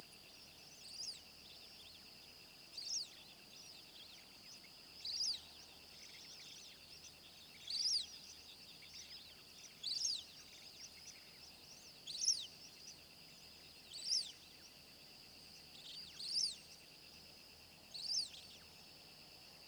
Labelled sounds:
Plumed Whistling Duck (Dendrocygna eytoni)
- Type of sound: call
- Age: adult
- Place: The Common (Dampier Creek saltmarsh), Australia
- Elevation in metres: 10
- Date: 2023-09-25 20:17
- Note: High pass filter to 250 Hz, but no other modifications. Stereo recording. Grazed grassland